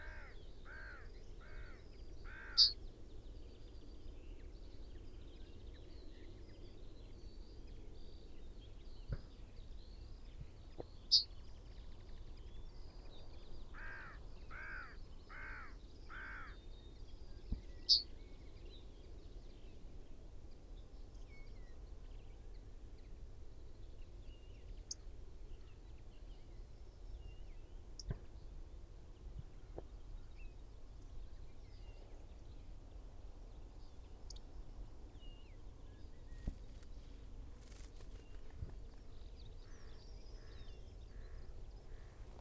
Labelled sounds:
Yellowhammer (Emberiza citrinella)
- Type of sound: call
- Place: Ryedale District (near West Lutton), North Yorkshire, England, United Kingdom
- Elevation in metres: 100
- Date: 2015-03-17 07:40